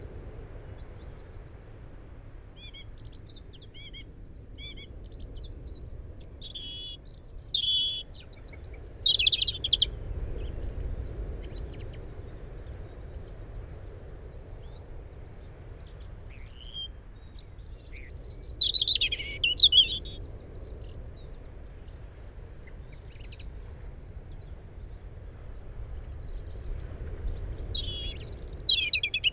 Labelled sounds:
European Robin (Erithacus rubecula)
- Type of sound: song
- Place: Ireland (near Tara Hill), Wexford, County Wexford, Ireland
- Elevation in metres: 240
- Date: 2022-02-23 09:30